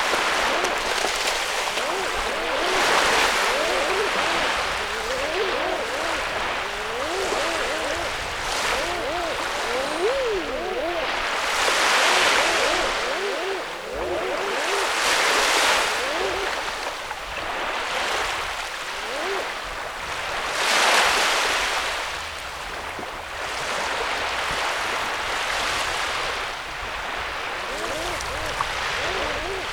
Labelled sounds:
Common Eider (Somateria mollissima)
- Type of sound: song